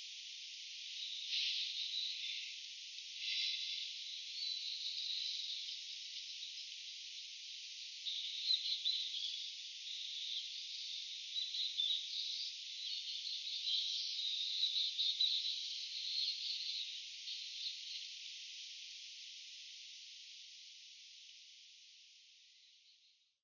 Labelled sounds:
Fork-tailed Storm Petrel (Hydrobates furcatus)
- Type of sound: call